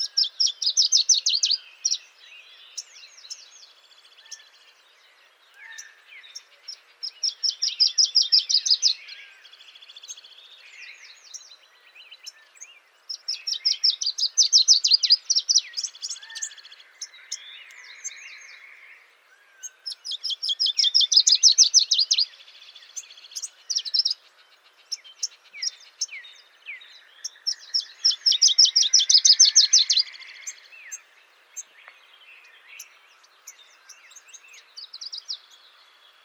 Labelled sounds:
Lucy's Warbler (Leiothlypis luciae)